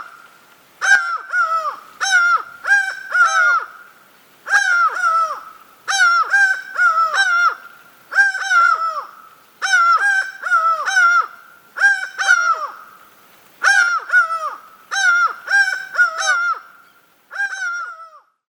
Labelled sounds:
Laughing Falcon (Herpetotheres cachinnans)
- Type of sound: song